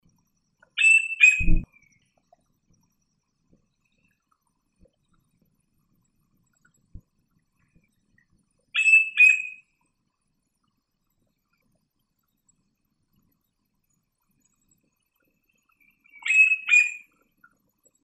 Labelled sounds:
Ochre-backed Woodpecker (Celeus ochraceus)
- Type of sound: song
- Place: Mata da Ozara, São Sebastião do Tocantins, Tocantins, Brazil
- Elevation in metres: 110
- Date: 2014-06-24 08:00